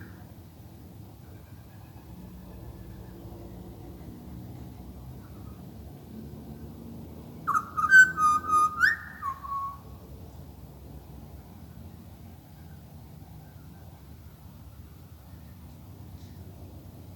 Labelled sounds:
Pied Butcherbird (Cracticus nigrogularis)
- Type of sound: dawn song